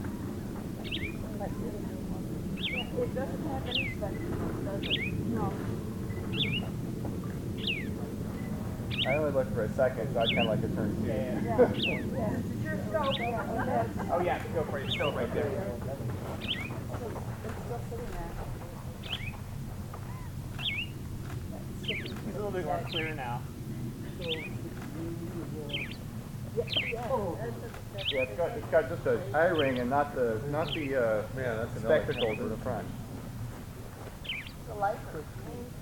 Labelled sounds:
Grey Vireo (Vireo vicinior)
- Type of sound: song
- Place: Bob's Gap, Los Angeles County, California, United States
- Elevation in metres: 1200
- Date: 2018-04-14 8:16